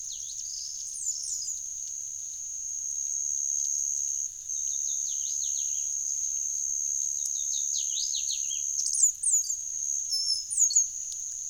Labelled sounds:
Brown-headed Cowbird (Molothrus ater)
- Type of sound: call
- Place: Ahome, Sinaloa, Mexico
- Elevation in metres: 0
- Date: 2020-06-23 07:00